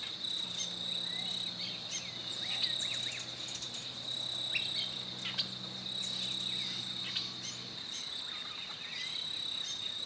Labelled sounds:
Guira Tanager (Hemithraupis guira)
- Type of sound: call
- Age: adult
- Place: Caturaí-Goiás Rio dos peixes, Brazil
- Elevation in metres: 700
- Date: 2023-05-07 7:31
- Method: in the hand